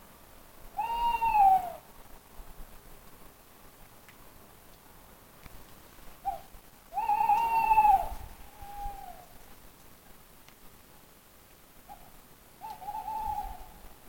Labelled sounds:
Tawny Owl (Strix aluco)
- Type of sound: song
- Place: Zalaszántó, Keszthely District, Zala County, Hungary
- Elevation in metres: 260
- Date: 2020-12-19 19:00